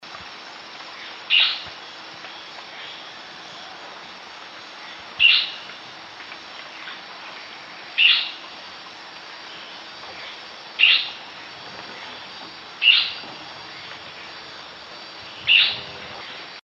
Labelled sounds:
White-browed Antbird (Myrmoborus leucophrys)
- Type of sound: call
- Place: Rio Cuchichá, Parque Estadual Chandless, Manoel Urbano, Acre, Brazil
- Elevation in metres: 190
- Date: 2008-02-22 18:02
- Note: DCB 608-12A